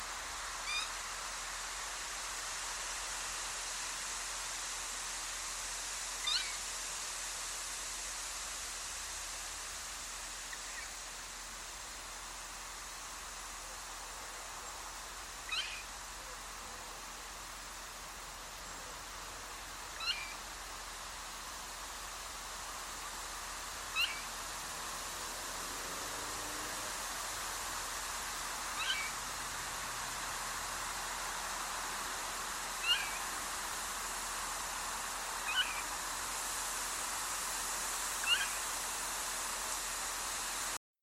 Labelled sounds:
Common Moorhen (Gallinula chloropus)
- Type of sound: call
- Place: Dommeilplantsoen, near Genneper Parken, Eindhoven, Noord-Brabant, Netherlands
- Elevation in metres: 20
- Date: 2020-09-12 11:17